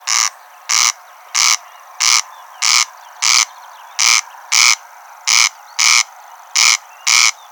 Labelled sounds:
Corn Crake (Crex crex)
- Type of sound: song
- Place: Rosswiesen, Aigen im Ennstal, Steiermark, Austria
- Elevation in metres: 650
- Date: 2023-05-29 06:00